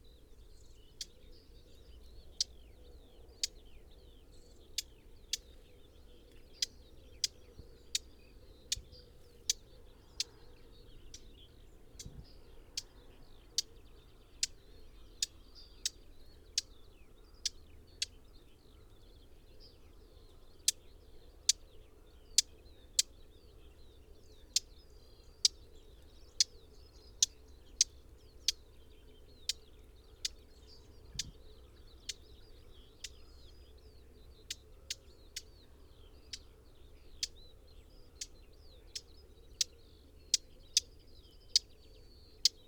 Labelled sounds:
Lesser Whitethroat (Curruca curruca)
- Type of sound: call